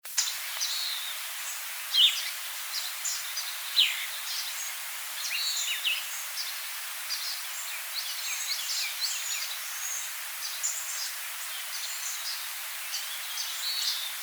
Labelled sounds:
Plumbeous Vireo (Vireo plumbeus)
- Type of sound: song
- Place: Portal, Cochise County, Arizona, United States
- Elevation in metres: 1500
- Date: 1988-08-02
- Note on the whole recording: Songs from a bird in open canyon vegetation near settlement